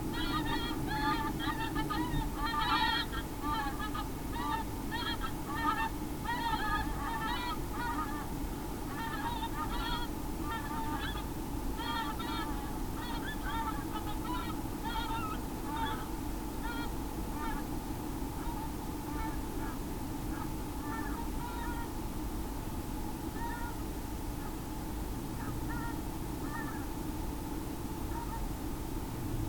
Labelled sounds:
Pink-footed Goose (Anser brachyrhynchus)